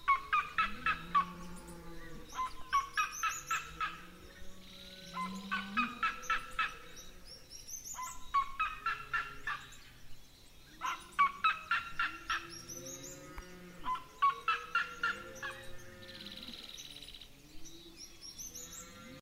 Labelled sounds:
Black-legged Seriema (Chunga burmeisteri)
- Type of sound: song